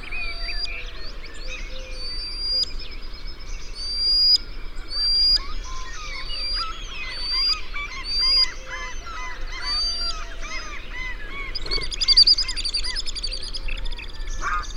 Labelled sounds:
Common Sandpiper (Actitis hypoleucos)